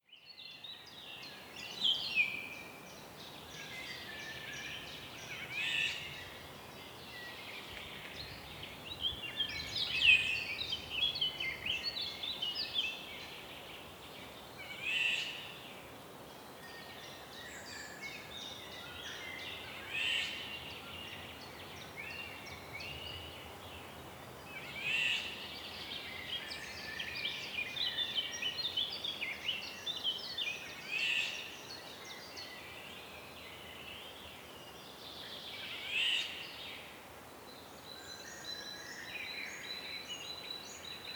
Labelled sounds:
Eurasian Golden Oriole (Oriolus oriolus)
- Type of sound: call
- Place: Naturpark Stromberg-Heuchelberg, Baden-Württemberg, Germany
- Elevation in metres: 280
- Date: 2017-05-22 16:29